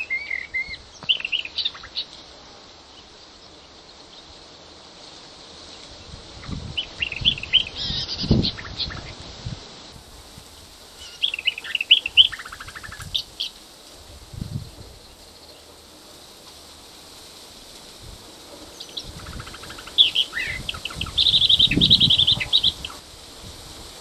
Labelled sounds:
Eastern Orphean Warbler (Curruca crassirostris)
- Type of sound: song